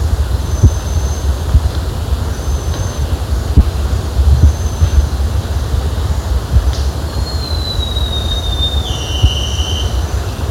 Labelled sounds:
Sharpbill (Oxyruncus cristatus)
- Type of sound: song